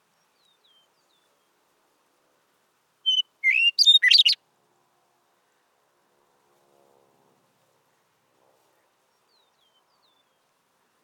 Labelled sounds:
Western Meadowlark (Sturnella neglecta)
- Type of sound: song